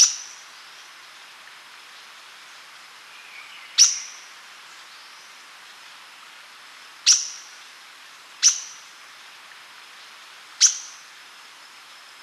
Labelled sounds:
Black-tailed Leaftosser (Sclerurus caudacutus)